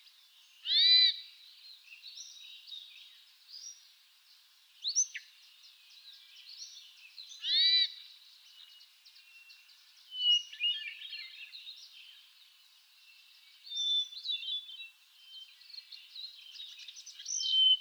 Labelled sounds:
Hermit Thrush (Catharus guttatus)